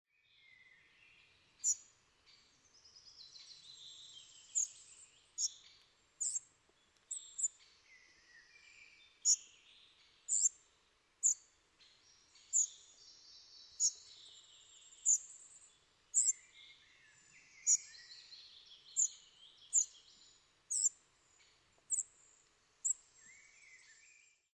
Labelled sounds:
Spotted Flycatcher (Muscicapa striata)
- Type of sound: song
- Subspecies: striata
- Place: Ängelholm, Skåne County, Sweden
- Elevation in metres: 120
- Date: 2017-05-29 09:00